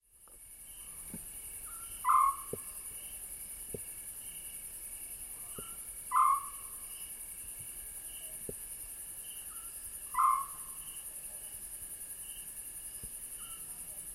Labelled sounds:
African Scops Owl (Otus senegalensis)
- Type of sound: song
- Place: Kruger Park (near Kruger National Park), Mopani, Limpopo, South Africa
- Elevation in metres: 300
- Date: 2017-04-02 21:30
- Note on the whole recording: Calling from tall trees in campsite. Not seen. Different individual from that featured on XC368180